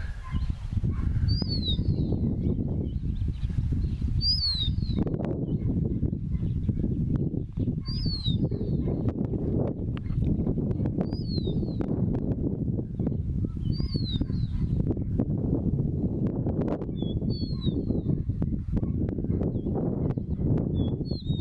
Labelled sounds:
Rufous-naped Lark (Mirafra africana)
- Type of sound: call